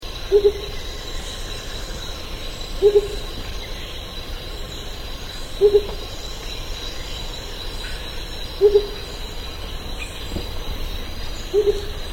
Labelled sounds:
Rufous Motmot (Baryphthengus martii)
- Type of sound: song
- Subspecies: martii
- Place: Serranía Bala, Pilón Lajas Biosphere Reserve, Beni, Bolivia
- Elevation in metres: 350
- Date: 1996-11-06 5:35
- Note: At about 800 m altitude, on top of the serrania